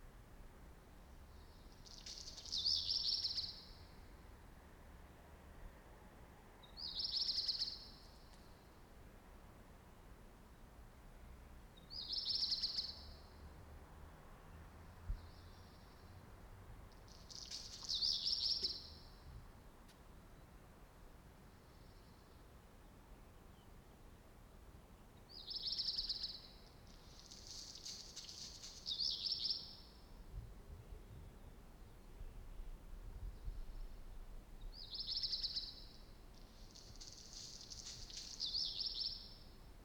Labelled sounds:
Black Redstart (Phoenicurus ochruros)
- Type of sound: song